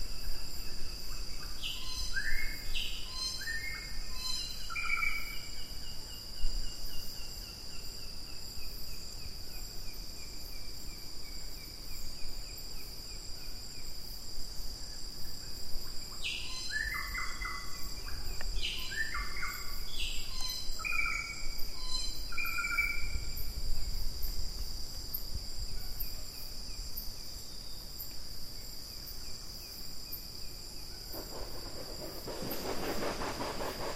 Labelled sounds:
Spangled Drongo (Dicrurus bracteatus)